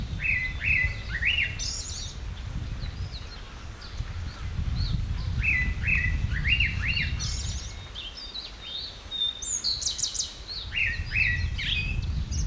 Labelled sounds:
Grey-winged Blackbird (Turdus boulboul)
- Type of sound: song
- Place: Sarahan, Shimla, Himachal Pradesh, India
- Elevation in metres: 2000
- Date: 2017-05-27 11:30
- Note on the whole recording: A female was seen sitting on the Deodar's tree and singing for a long time. Another bird from a far distance was also observed to respond to the call